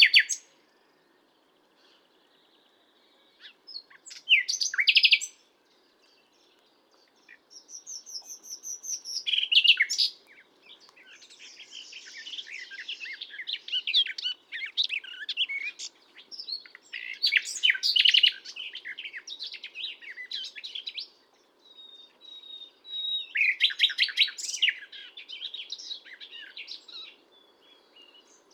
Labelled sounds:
Common Nightingale (Luscinia megarhynchos)
- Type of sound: song